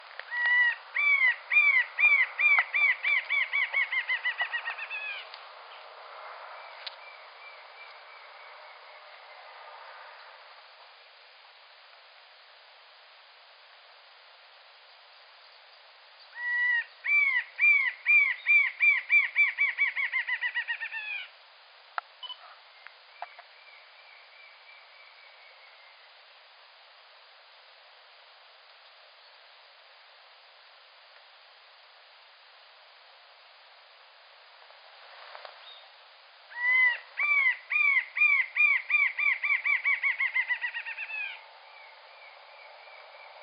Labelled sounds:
Rufous-capped Antshrike (Thamnophilus ruficapillus)
- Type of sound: song
- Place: Las Palmas, Amazonas, Peru
- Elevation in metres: 3200
- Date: 2018-08-20 08:00